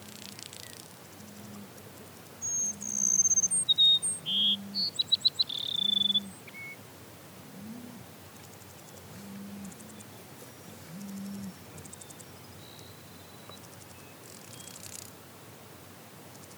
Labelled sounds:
Cassin's Sparrow (Peucaea cassinii)
- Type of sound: song